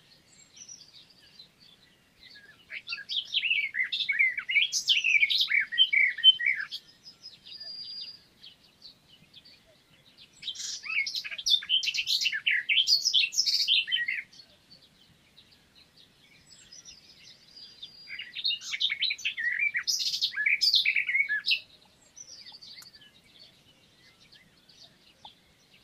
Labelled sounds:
Garden Warbler (Sylvia borin)
- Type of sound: song